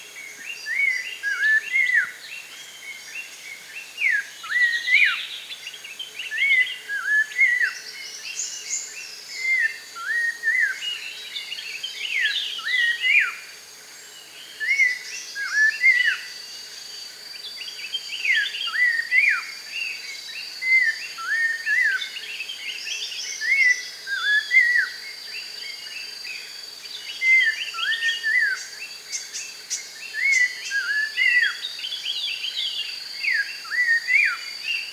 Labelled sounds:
Abbott's Babbler (Malacocincla abbotti)
- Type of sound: song
- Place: Khlong Thom Nuea, Khlong Thom District, Krabi, Thailand
- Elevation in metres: 70
- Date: 1988-04-21 08:15